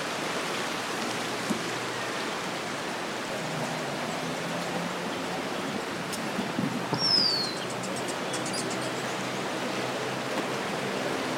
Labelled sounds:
Plumbeous-backed Thrush (Turdus reevei)
- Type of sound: call